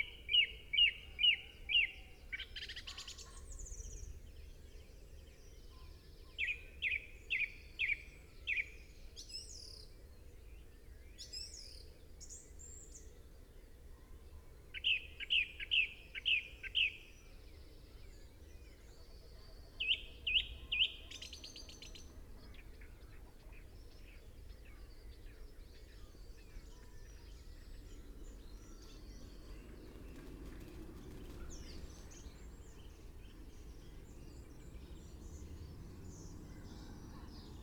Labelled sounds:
Song Thrush (Turdus philomelos)
- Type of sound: song